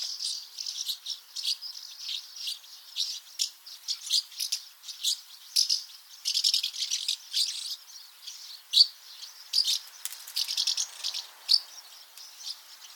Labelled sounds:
Common House Martin (Delichon urbicum)